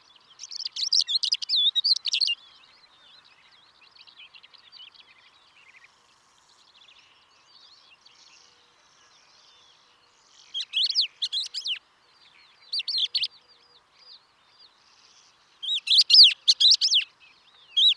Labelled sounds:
Calandra Lark (Melanocorypha calandra)
- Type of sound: song